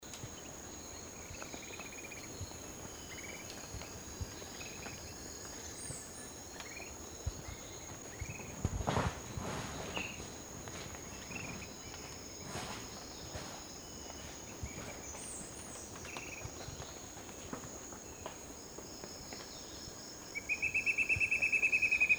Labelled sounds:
Spot-crowned Antvireo (Dysithamnus puncticeps)
- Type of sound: call, song
- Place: 20km NNE Pedro Vicente Maldonado, Imbabura, Ecuador
- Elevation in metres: 500
- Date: 1997-07-14 06:30